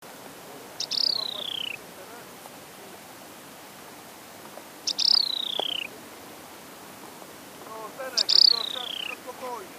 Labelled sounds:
Streaked Scrub Warbler (Scotocerca inquieta)
- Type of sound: alarm call
- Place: Golumima, Errachidia Province, Morocco
- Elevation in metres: 1100
- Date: 2013-01-30 10:00